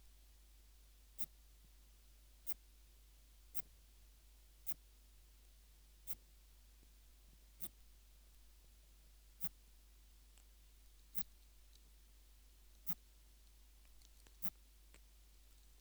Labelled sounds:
Sickle-bearing Bush-cricket (Phaneroptera falcata)